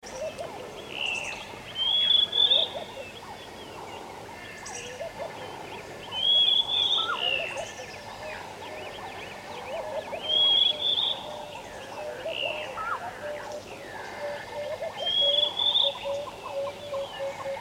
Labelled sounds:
Grey Tit-Flycatcher (Myioparus plumbeus)
- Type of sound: call
- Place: Hoedspruit, South Africa
- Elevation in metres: 550
- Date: 2020-04-14 07:00